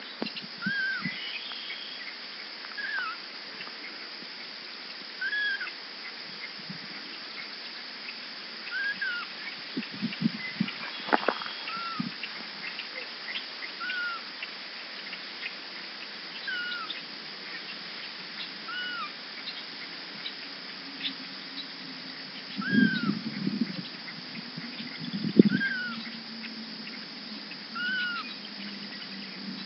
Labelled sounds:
Sora (Porzana carolina)
- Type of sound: begging call, call
- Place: Willow Slough-Beaver (near Morocco), Newton County, Indiana, United States
- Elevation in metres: 200
- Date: 2015-08-01 08:00